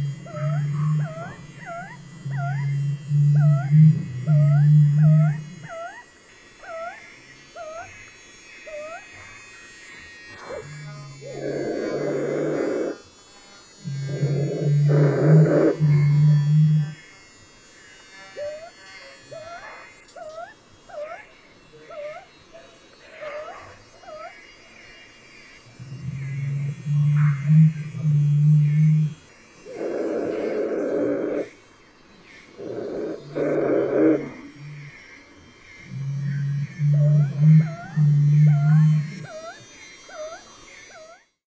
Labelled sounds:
Bare-faced Curassow (Crax fasciolata)
- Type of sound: song